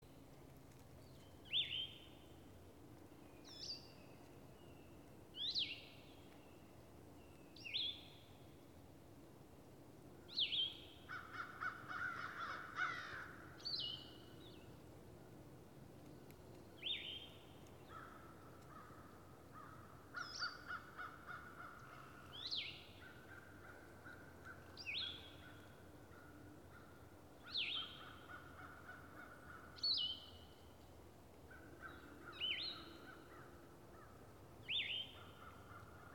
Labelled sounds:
Blue-headed Vireo (Vireo solitarius)
- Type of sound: song
- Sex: male
- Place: Bankhead National Forest, NW Road, Lawrence County, Alabama, United States
- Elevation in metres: 260
- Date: 2014-03-22 09:00
- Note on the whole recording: bird singing from short-leaf pine tree on ridge in mixed forest